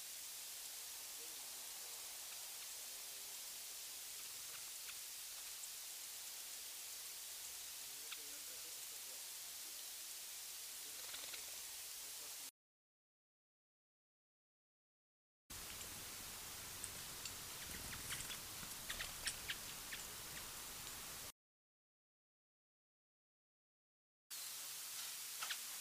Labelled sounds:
Brambling (Fringilla montifringilla)
- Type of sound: call